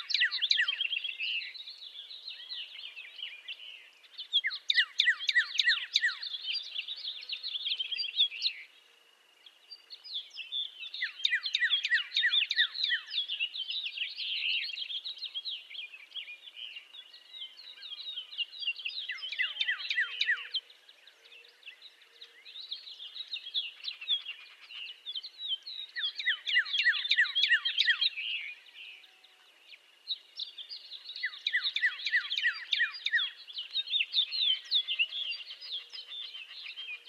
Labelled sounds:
Pyrrhuloxia (Cardinalis sinuatus)
- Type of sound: song